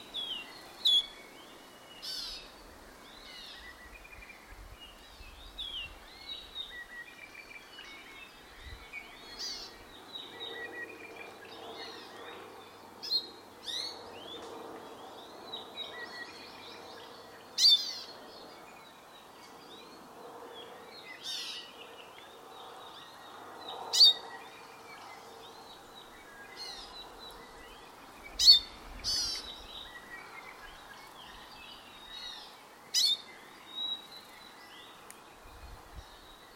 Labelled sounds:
Hawaii Creeper (Loxops mana)
- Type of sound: call